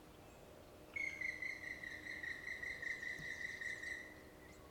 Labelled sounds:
Black Woodpecker (Dryocopus martius)
- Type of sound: flight call
- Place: Gmina Bojanowo (near Gościejewice), Powiat rawicki, Wielkopolskie, Poland
- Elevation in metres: 100
- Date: 2021-06-21 06:45
- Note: Smal mixed wood patch in farmland. Recorder Zoom H1n. No edit